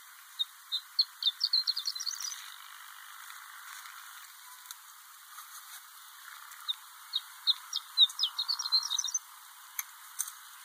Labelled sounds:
Horned Lark (Eremophila alpestris)
- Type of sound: song
- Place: Brawley, Imperial County, California, United States
- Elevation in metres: 110
- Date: 2020-04-12 11:30